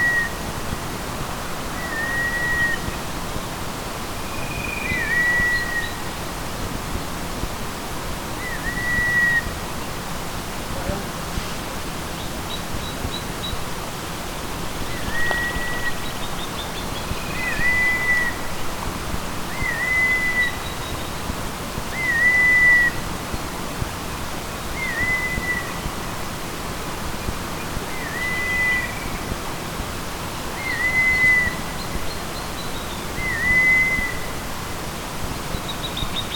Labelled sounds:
Fan-tailed Cuckoo (Cacomantis flabelliformis)
- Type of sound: song